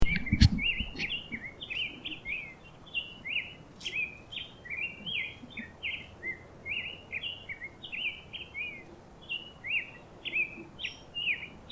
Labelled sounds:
Black-headed Grosbeak (Pheucticus melanocephalus)
- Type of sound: song
- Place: Eastside Bosque, South Valley, Bernalillo County, New Mexico, United States
- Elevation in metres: 1500
- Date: 2017-05-02 09:49
- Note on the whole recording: Bird was in dense willow and cottonwood thicket near the bank of the Rio Grande. Sang a very long time. Did not see any females or other males in the area. Sunny morning in the upper 50's with light breeze. Did one noise reduction pass to lessen river and airplane noise